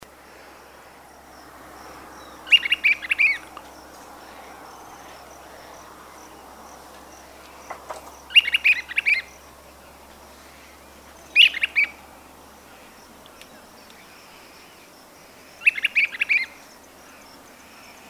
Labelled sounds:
Brown-crested Flycatcher (Myiarchus tyrannulus)
- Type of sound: call, song
- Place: Correntina, BA, Brazil
- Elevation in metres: 600
- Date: 2002-02-08 07:37
- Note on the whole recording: Cerrado. Recorded with directional microphone. Same bird recorded immediately afterwards with reflector and omni microphone in XC206954 and XC82289